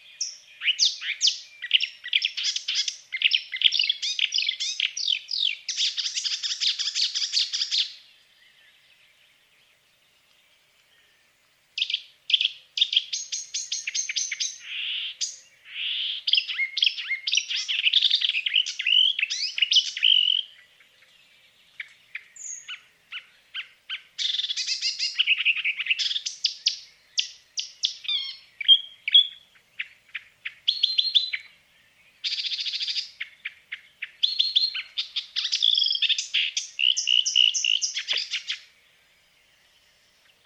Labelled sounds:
Marsh Warbler (Acrocephalus palustris)
- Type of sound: song